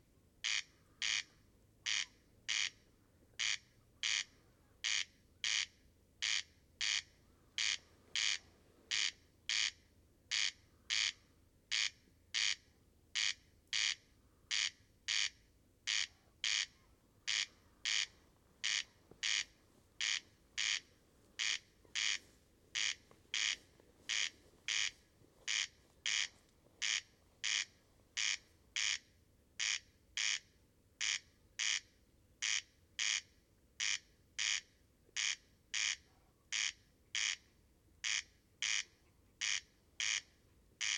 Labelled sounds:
Corn Crake (Crex crex)
- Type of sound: song
- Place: Wicken Fen, Cambridgeshire, England, United Kingdom
- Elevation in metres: 0
- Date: 2020-05-16 22:42